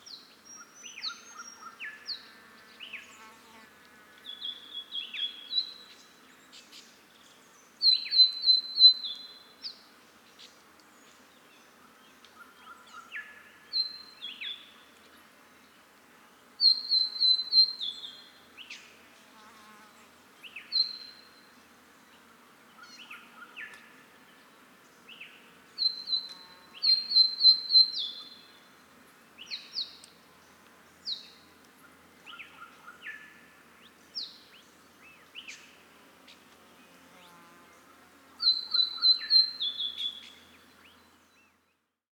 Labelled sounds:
Black-headed Honeyeater (Melithreptus affinis)
- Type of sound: song